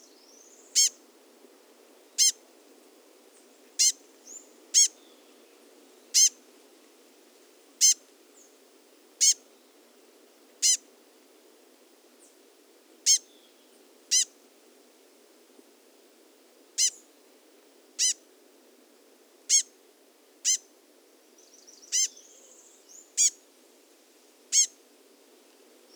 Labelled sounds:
Rufous-headed Tanager (Hemithraupis ruficapilla)
- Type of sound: song